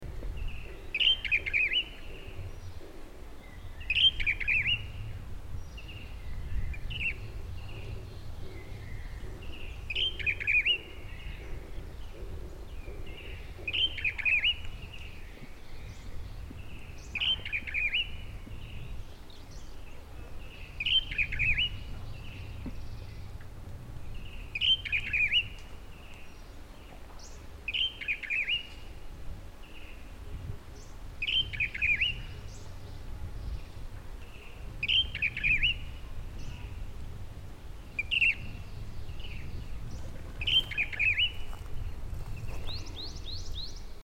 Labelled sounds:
Black-and-yellow Grosbeak (Mycerobas icterioides)
- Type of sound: song
- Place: Bhulkan, Chamoli, Uttarakhand, India
- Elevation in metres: 2800
- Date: 2015-05-05 15:00